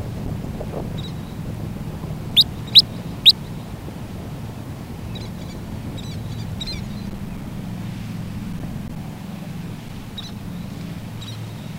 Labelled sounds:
Wilson's Plover (Charadrius wilsonia)